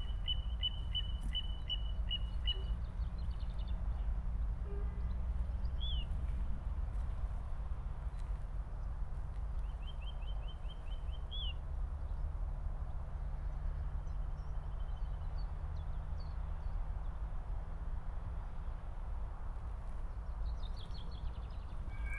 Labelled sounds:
Little Ringed Plover (Charadrius dubius)